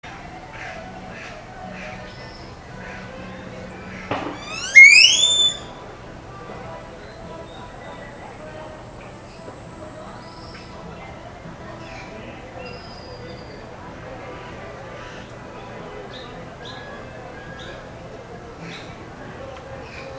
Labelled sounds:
Great-tailed Grackle (Quiscalus mexicanus)
- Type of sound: call, song
- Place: Sámara, Provincia de Guanacaste, Costa Rica
- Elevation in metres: 10
- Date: 2017-01-17 06:00